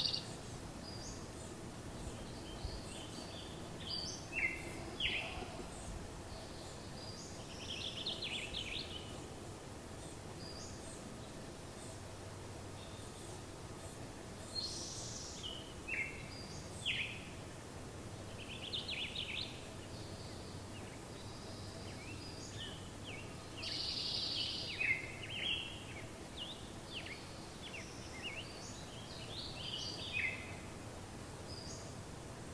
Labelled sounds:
Black-headed Grosbeak (Pheucticus melanocephalus)